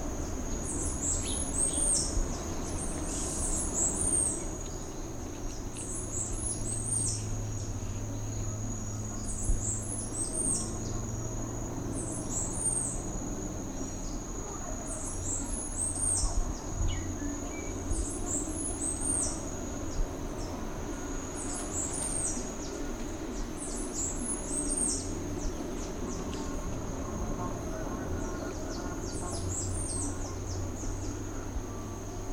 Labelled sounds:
Black-headed Brushfinch (Arremon atricapillus)